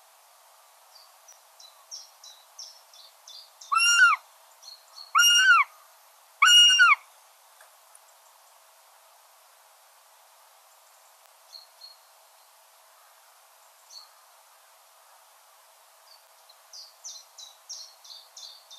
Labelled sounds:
Northern Goshawk (Accipiter gentilis)
- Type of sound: call